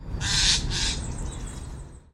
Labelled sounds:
Eurasian Jay (Garrulus glandarius)
- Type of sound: call
- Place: Dommelplantsoen, Eindhoven, Noord-Brabant, Netherlands
- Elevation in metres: 20
- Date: 2023-02-07 11:50